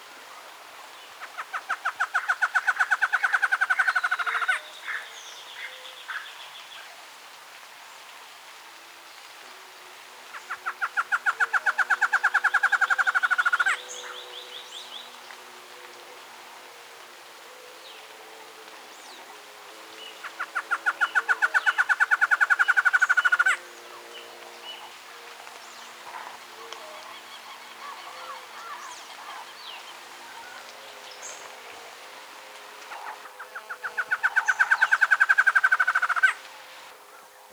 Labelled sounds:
Barred Antshrike (Thamnophilus doliatus)
- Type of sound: song
- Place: Quebrada Madrigal, Cambao, Cundinamarca, Colombia
- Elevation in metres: 220
- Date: 2022-08-06 08:38
- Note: DCB 853-15